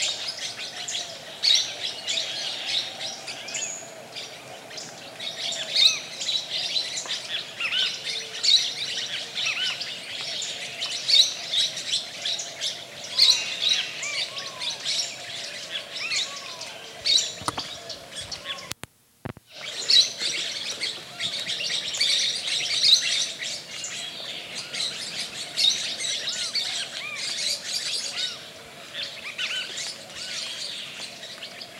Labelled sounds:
Mexican Parrotlet (Forpus cyanopygius)
- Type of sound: call